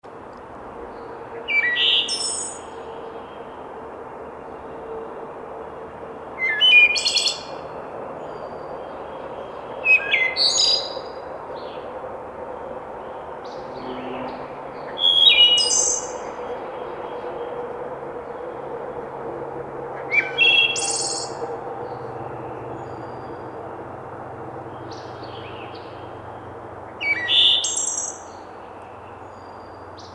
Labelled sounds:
Wood Thrush (Hylocichla mustelina)
- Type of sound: song
- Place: Cove Lake State Park, Caryville, Tenessee, United States
- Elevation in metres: 400
- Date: 2012-05-16